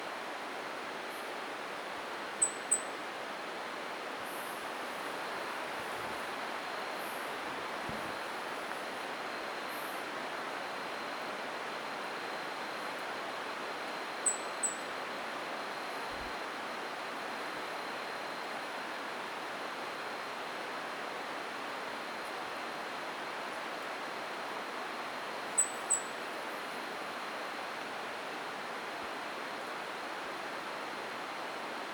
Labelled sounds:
Snowy-browed Flycatcher (Ficedula hyperythra)
- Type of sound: call
- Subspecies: innexa
- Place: Taiwan, Yilan County, Taiwan Province
- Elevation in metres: 300
- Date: 2019-12-28 15:31